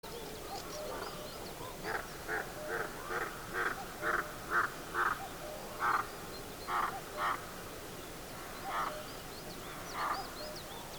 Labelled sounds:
Greater Scaup (Aythya marila)
- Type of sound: flight call
- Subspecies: marila
- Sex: female
- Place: Khonuu, Momskiy Natsional'nyy Ulus, Respublika Sakha (Yakutiya), Russian Federation
- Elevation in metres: 200
- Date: 2021-06-07 07:00